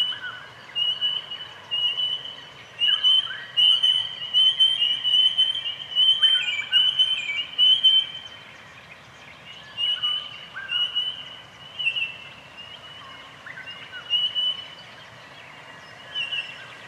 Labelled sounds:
Noisy Miner (Manorina melanocephala)
- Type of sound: dawn song